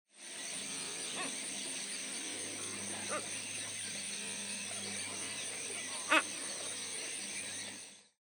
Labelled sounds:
Western Cattle Egret (Bubulcus ibis)
- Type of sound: flight call
- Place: Viera Wetlands, Florida, United States
- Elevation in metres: 10
- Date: 2013-06-21 07:51
- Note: called in flight